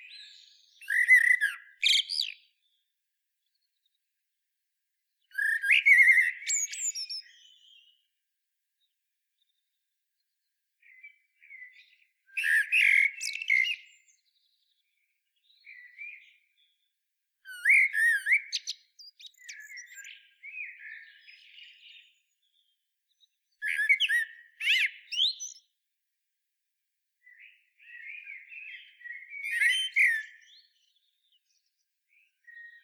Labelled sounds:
Common Blackbird (Turdus merula)
- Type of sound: song